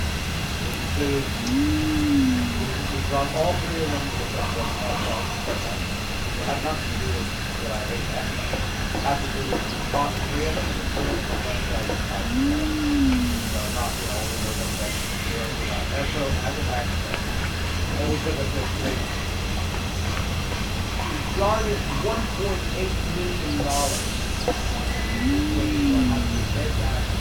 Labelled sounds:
Yellowish Imperial Pigeon (Ducula subflavescens)
- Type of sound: song
- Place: Walindi Plantation Resort, West New Britain Province, Papua New Guinea
- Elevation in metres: 0
- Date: 2015-02-14 14:00
- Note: Pair nesting in Casuarina about 8 meters from ground by the dive instruction classroom (hence, the human voice). Song from perched individual near nest